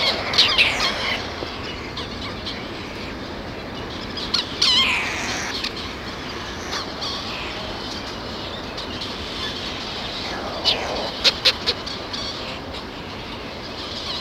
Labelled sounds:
Bonin Petrel (Pterodroma hypoleuca)